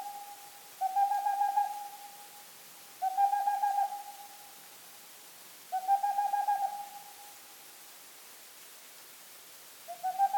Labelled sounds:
Boreal Owl (Aegolius funereus)
- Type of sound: song